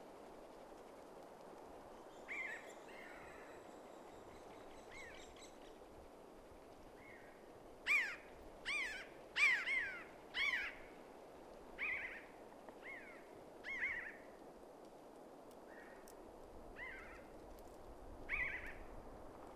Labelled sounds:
Pinyon Jay (Gymnorhinus cyanocephalus)
- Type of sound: call